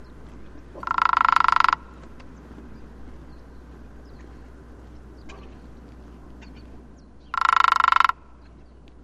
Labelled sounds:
Ladder-backed Woodpecker (Dryobates scalaris)
- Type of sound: drumming
- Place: Cibola, Arizona, United States
- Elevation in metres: 75
- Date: 2008-01-09 07:00